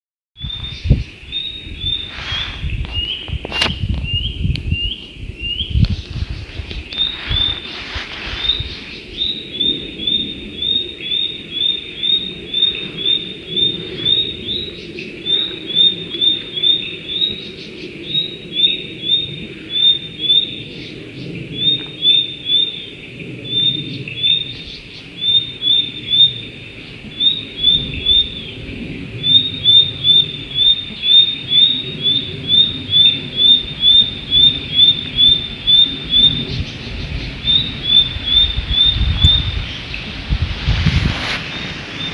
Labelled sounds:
White-bellied Blue Robin (Sholicola albiventris)
- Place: Kodaikanal, Dindigul, Tamil Nadu, India
- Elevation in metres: 2100
- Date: 2022-07-06 12:30